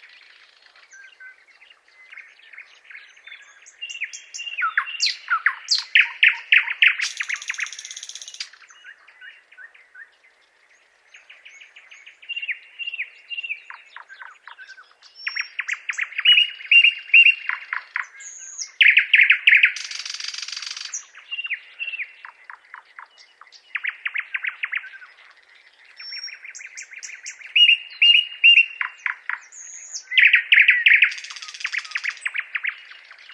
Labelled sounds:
Thrush Nightingale (Luscinia luscinia)
- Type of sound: song